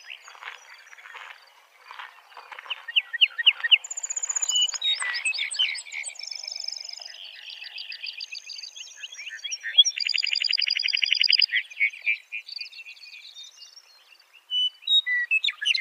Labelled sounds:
Lark Bunting (Calamospiza melanocorys)